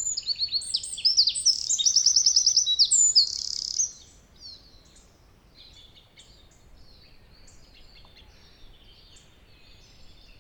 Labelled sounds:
Eurasian Wren (Troglodytes troglodytes)
- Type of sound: song